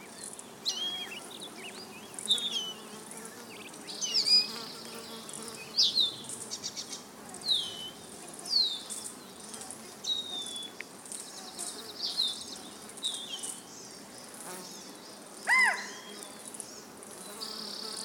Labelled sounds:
California Quail (Callipepla californica)